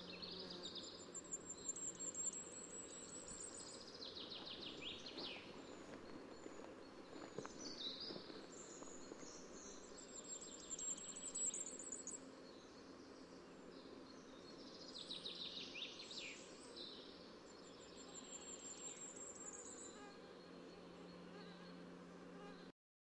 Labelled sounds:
Common Firecrest (Regulus ignicapilla)
- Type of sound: song